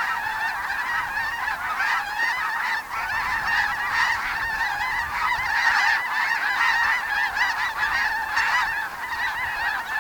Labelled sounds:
Snow Goose (Anser caerulescens)
- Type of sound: call